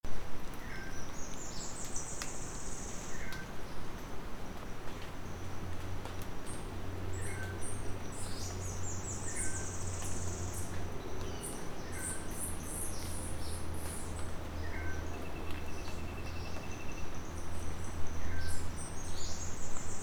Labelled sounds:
Rufous-rumped Antwren (Euchrepomis callinota)
- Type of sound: song
- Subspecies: callinota
- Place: Reserva Natural río Ñambí, Vereda el Barro, Altaquer, Barbacoas, Nariño., Colombia
- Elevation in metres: 1100
- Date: 2014-02-06 10:01